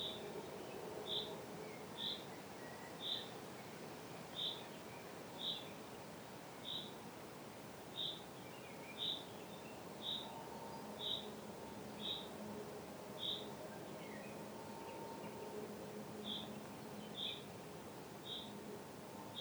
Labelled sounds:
Common Chaffinch (Fringilla coelebs)